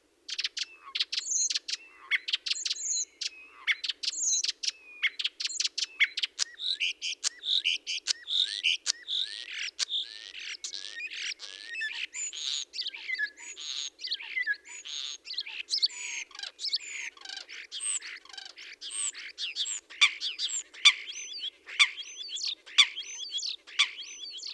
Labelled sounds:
Common Starling (Sturnus vulgaris)
- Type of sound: song